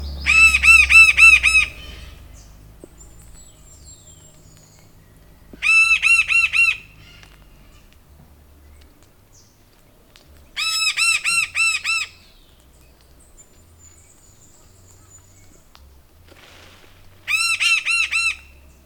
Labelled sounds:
Southern Mountain Cacique (Cacicus chrysonotus)
- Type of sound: song
- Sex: male
- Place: Andes (near Santa Teresita), Pasto, Nariño, Colombia
- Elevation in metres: 2800
- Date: 2018-10-03 09:00